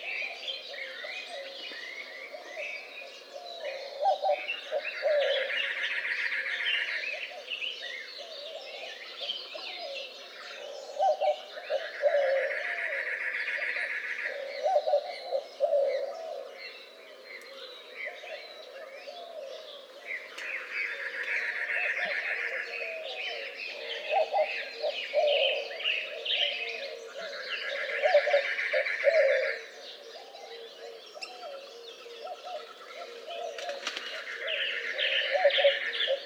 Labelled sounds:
Cactus Wren (Campylorhynchus brunneicapillus)
- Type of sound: song